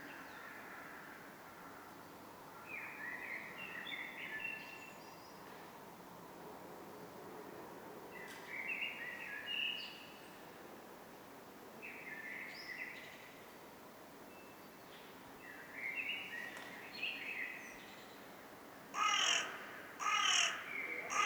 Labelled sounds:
Hooded Crow (Corvus cornix)
- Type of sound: call